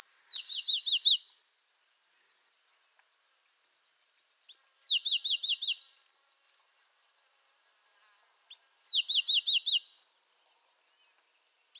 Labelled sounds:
Bewick's Wren (Thryomanes bewickii)
- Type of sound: song
- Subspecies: eremophilus
- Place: Silver Creek, Cave Creek Canyon, Cochise County, Arizona, United States
- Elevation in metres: 1500
- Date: 2022-10-27 07:57